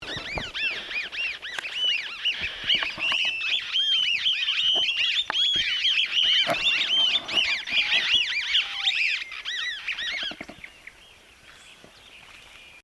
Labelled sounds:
Three-toed Jacamar (Jacamaralcyon tridactyla)
- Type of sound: song
- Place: Carmo, Rio de Janeiro, Brazil
- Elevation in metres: 460
- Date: 2017-08-28 10:30
- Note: A handful of apparently adult birds from the top of a leafless tree about 40ft away. Habitat was a remnant patch of dry forest surrounded by agricultural lands